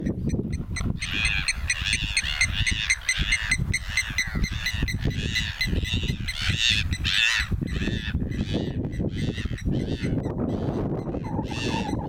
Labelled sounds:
Grey-headed Gull (Chroicocephalus cirrocephalus)
- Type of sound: call
- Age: adult
- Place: Dam on Church str intersection, Kringpad rd, Bloemfontein, Free State, South Africa
- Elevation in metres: 1400
- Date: 2022-09-22 09:30